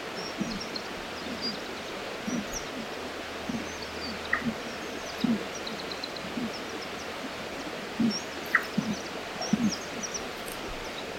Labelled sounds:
Weka (Gallirallus australis)
- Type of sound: call